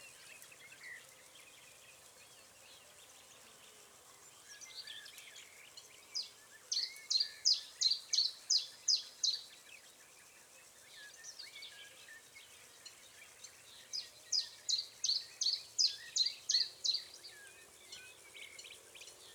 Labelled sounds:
Common Chiffchaff (Phylloscopus collybita)
- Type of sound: song